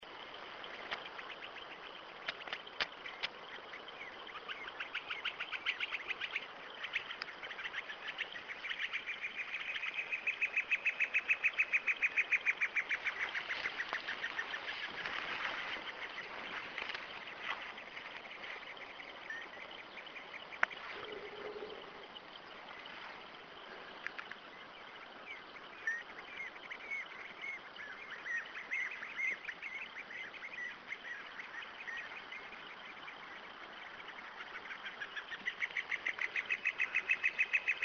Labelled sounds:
Jameson's Snipe (Gallinago jamesoni)
- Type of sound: flight call
- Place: Páramos de Yacuambi, Yacuambi, Zamora Chinchipe, Ecuador
- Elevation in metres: 3300
- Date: 2008-09-30